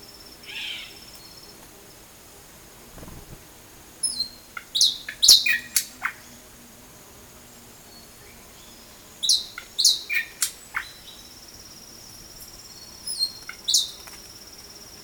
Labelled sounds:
Thrush Nightingale (Luscinia luscinia)